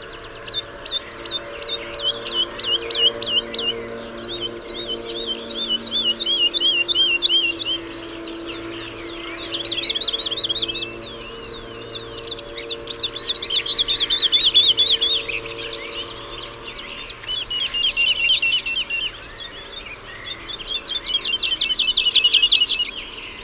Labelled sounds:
Woodlark (Lullula arborea)
- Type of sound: song